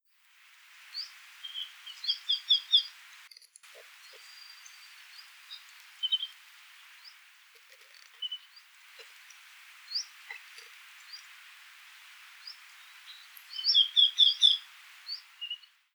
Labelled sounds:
Eurasian Wryneck (Jynx torquilla)
- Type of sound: call
- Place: Málaga, Málaga, Andalucía, Spain
- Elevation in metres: 0
- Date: 2017-10-10 10:30
- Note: Desembocadura del gualdahorce, riviermonding met plassen, riet en boompjes noisefilter, highpass filter, kind regards Twan